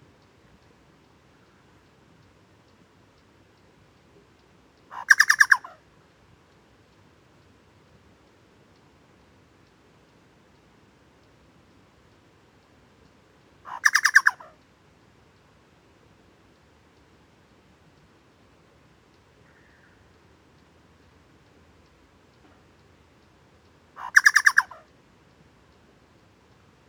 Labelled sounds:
Chucao Tapaculo (Scelorchilus rubecula)
- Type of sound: song